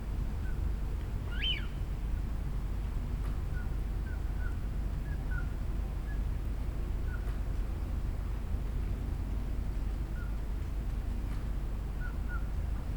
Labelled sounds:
Eurasian Wigeon (Mareca penelope)
- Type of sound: flight call, nocturnal flight call
- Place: Oldenburg, Niedersachsen, Germany
- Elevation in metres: 10
- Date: 2022-09-20 01:26
- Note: Nocmig recording. Is it only Eurasian wigeon or also Common Scoter? Thanks in advance!